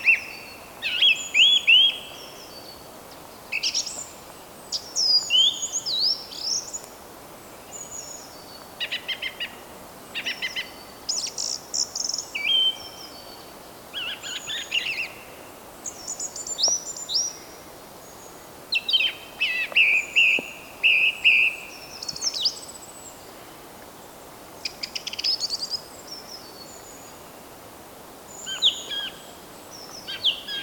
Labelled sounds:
Song Thrush (Turdus philomelos)
- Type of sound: song